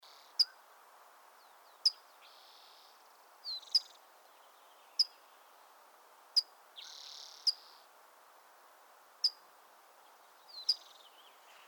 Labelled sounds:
California Towhee (Melozone crissalis)
- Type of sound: call
- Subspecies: crissalis
- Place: Santa Ana River Valley, San Bernardino Mountains, United States
- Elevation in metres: 1800
- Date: 2001-06-03 07:00